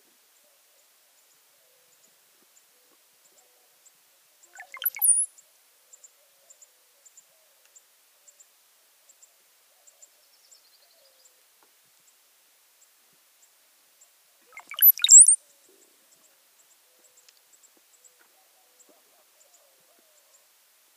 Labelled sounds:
Brown-headed Cowbird (Molothrus ater)
- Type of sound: song